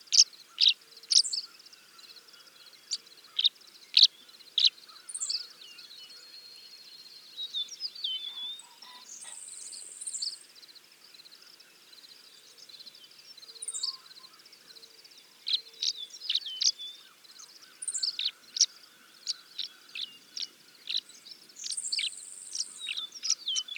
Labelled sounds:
Tree Swallow (Tachycineta bicolor)
- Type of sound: call